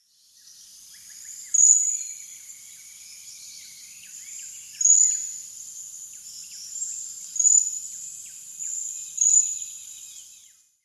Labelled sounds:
Blue-crowned Hanging Parrot (Loriculus galgulus)
- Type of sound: flight call
- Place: Jerantut, Pahang, Malaysia
- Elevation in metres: 150
- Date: 2014-02-04 07:00